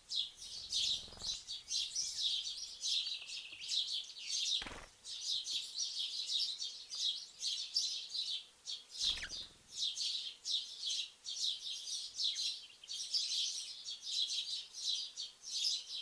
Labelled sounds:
House Sparrow (Passer domesticus)